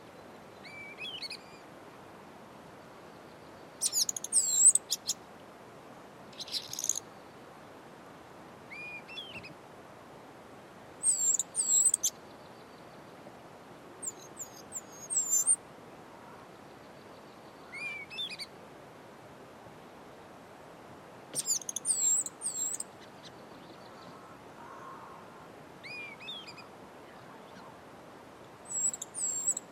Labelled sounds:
Fiscal Flycatcher (Melaenornis silens)
- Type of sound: imitation, song
- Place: Grahamstown, Western District, Eastern Cape, South Africa
- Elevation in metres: 550
- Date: 2018-08-04 08:30
- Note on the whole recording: Male Fiscal Flycatcher seen calling from the top of a bush in late winter. This recording shows it mimicking the Diederik Cuckoo repeatedly throughout, as well as occasionally the Greater Striped Swallow. The female was sitting in the same bush while he was singing